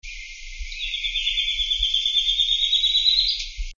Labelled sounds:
Rufous Gnateater (Conopophaga lineata)
- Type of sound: song
- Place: Parque Arthur Thomas, Londrina - PR, Brazil
- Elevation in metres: 600
- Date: 2009-07-21 10:40